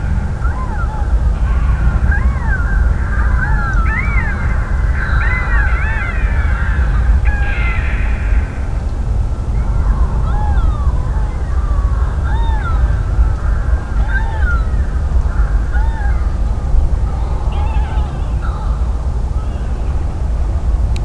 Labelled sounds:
Yelkouan Shearwater (Puffinus yelkouan)
- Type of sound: song
- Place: Isole Tremiti, Foggia, Apulia, Italy
- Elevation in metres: 50
- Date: 2017-03-17 21:00
- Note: Calls recorded during nigth-time, close to the colony